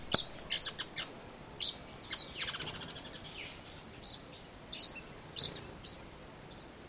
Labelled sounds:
Bronze Mannikin (Spermestes cucullata)
- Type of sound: call, song
- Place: Nyari, Nairobi, Kenya
- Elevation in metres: 1700
- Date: 2014-12-10 11:00